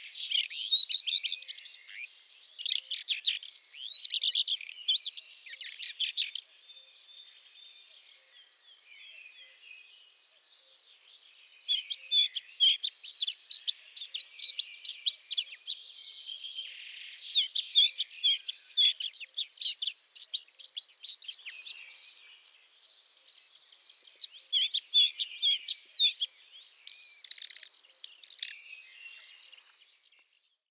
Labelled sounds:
Red-backed Shrike (Lanius collurio)